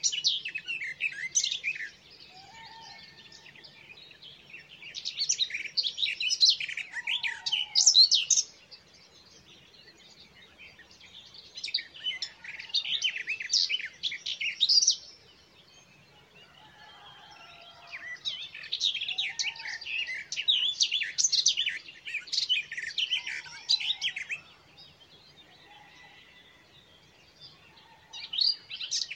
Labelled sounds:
Garden Warbler (Sylvia borin)
- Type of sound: song